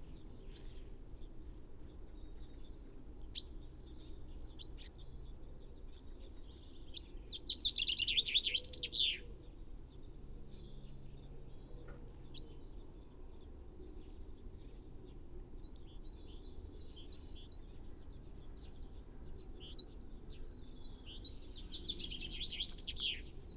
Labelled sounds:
Common Chaffinch (Fringilla coelebs)